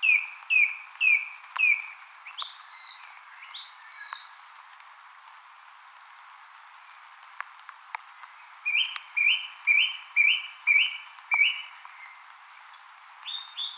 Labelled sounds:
Song Thrush (Turdus philomelos)
- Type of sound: song